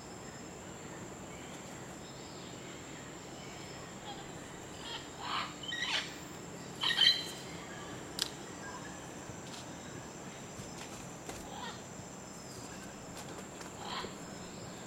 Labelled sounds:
Southern Mealy Amazon (Amazona farinosa)
- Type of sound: song